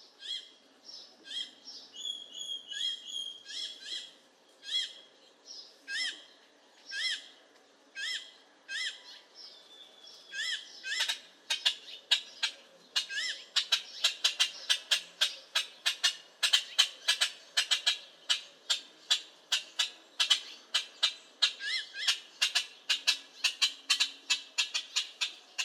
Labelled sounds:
Great-tailed Grackle (Quiscalus mexicanus)